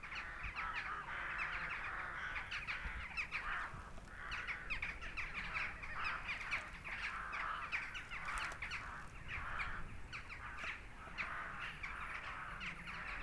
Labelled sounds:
Rook (Corvus frugilegus)
- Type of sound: call